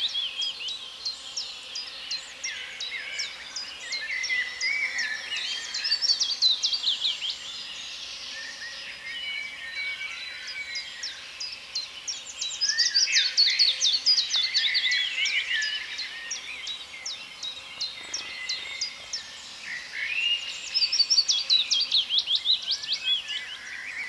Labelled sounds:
Willow Warbler (Phylloscopus trochilus)